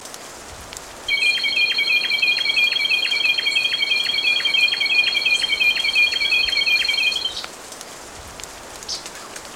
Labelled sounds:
Rufous Wren (Cinnycerthia unirufa)
- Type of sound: song
- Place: Podocarpus Cajanuma, Loja 2500 -, Ecuador
- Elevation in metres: 3500
- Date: 1993-12-26